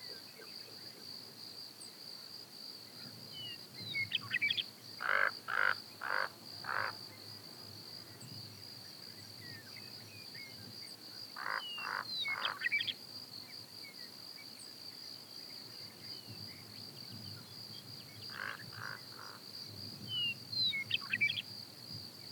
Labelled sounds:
Northern Raven (Corvus corax)